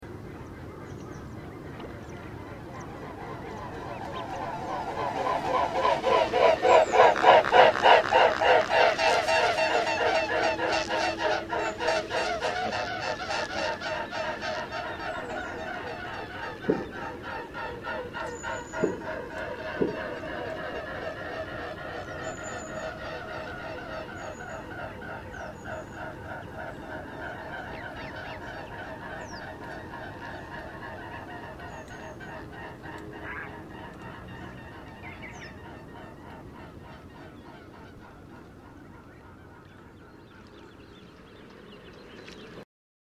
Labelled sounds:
Mute Swan (Cygnus olor)
- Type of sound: song
- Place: Birieux, Ain, Auvergne-Rhône-Alpes, France
- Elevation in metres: 280
- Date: 2018-09-09 09:30